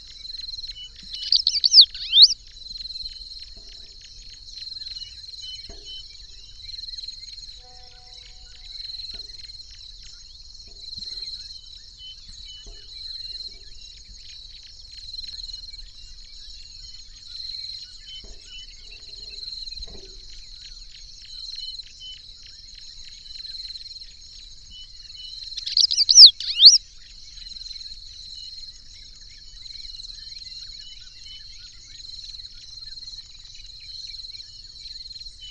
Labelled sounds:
Flappet Lark (Mirafra rufocinnamomea)
- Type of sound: song
- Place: East part of Queen Elizabeth National Park, Uganda
- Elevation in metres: 950
- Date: 2020-03-09 10:00